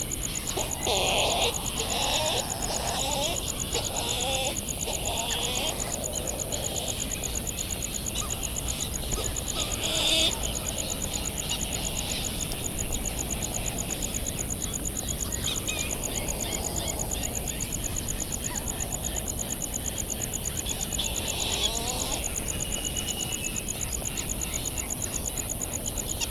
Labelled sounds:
Bonin Petrel (Pterodroma hypoleuca)